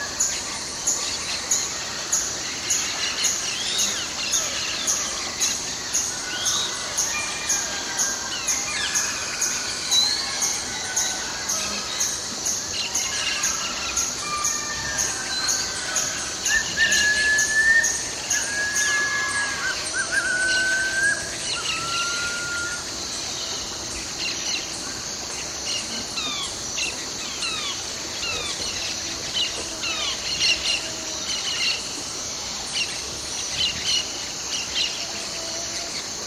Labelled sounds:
Western Striolated Puffbird (Nystalus obamai)
- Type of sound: song